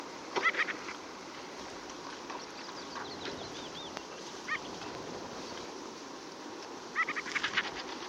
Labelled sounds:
Ruff (Calidris pugnax)
- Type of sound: call
- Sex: female
- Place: Kautokeino, Kautokeino, Finnmark, Norway
- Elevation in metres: 300
- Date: 2015-06-20 06:00
- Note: Telinga pro-X H6